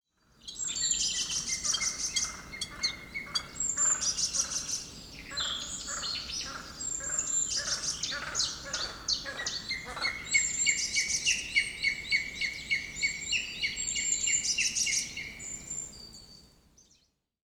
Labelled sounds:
Booted Eagle (Hieraaetus pennatus)
- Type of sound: call
- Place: Darkesh, Maneh Va Samalqan, North Khorasan Province, Iran
- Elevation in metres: 1600
- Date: 2022-04-30 10:20